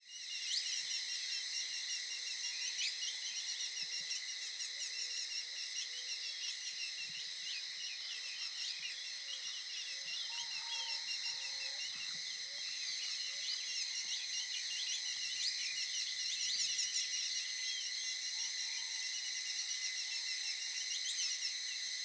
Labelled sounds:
Vanuatu White-eye (Zosterops flavifrons)
- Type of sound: alarm call
- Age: adult
- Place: Lowlipag, Vanuatu
- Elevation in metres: 320
- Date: 2020-10-25 10:00